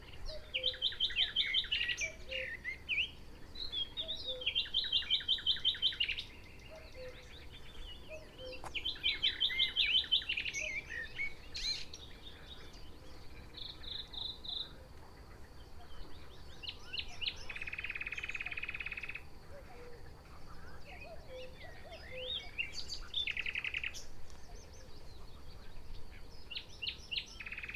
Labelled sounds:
Common Nightingale (Luscinia megarhynchos)
- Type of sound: song
- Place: Dillingen a.d.Donau (near Gundelfingen), Schwaben, Bayern, Germany
- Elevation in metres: 440
- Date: 2015-05-28 21:00
- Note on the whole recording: Shrubbery, wetlands, two birds singing , sounded as if they are repeating strophes of the other